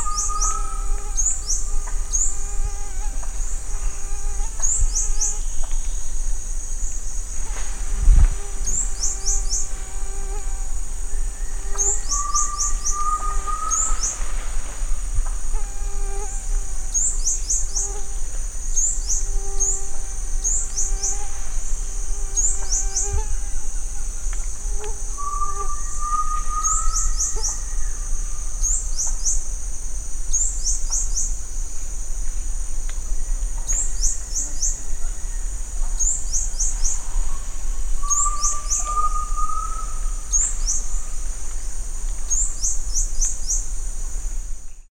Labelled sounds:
White-chinned Sapphire (Chlorestes cyanus)
- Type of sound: song